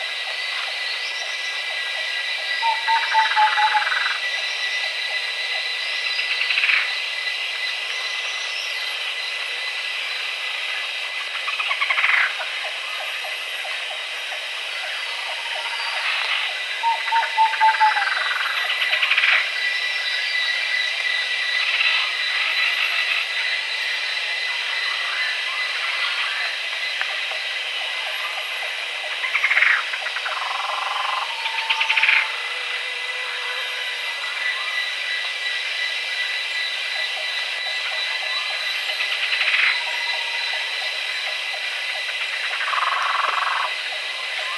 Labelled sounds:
Chestnut-winged Babbler (Cyanoderma erythropterum)